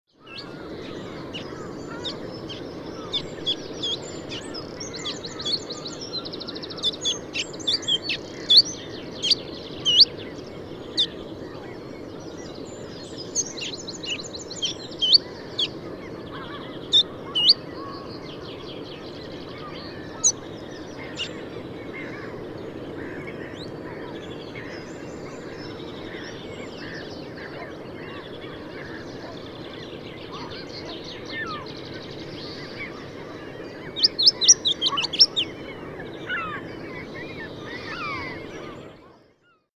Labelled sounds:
Willow Warbler (Phylloscopus trochilus)
- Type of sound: call, song
- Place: Duinveld, Lange Paal, Vlieland, Netherlands
- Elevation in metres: 0
- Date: 2012-04-30 07:24
- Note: very strange calls. antagonistic? bird with vibrating wings approaching another